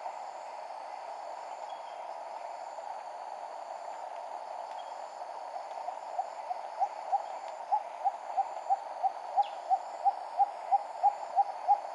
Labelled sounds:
Little Cuckoo-Dove (Macropygia ruficeps)
- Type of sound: song